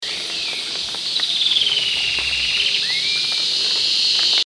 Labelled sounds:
Spix's Woodcreeper (Xiphorhynchus spixii)
- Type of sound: song
- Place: Parauapebas, Pará, Brazil
- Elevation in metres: 500
- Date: 2020-10-16 06:30